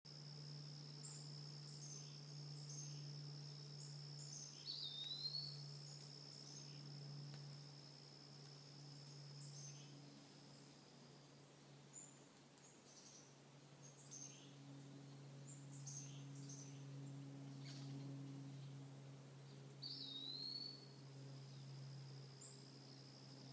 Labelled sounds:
Eastern Wood Pewee (Contopus virens)
- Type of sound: call
- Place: Yorktown (near Yorktown Heights), Westchester County, New York, United States
- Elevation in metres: 160
- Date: 2014-08-22 12:00
- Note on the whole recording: 3 Pewees calling to one another, presumably territorial